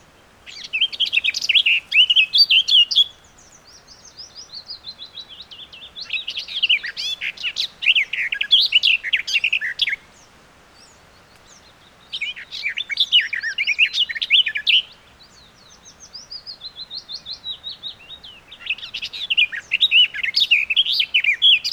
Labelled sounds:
Garden Warbler (Sylvia borin)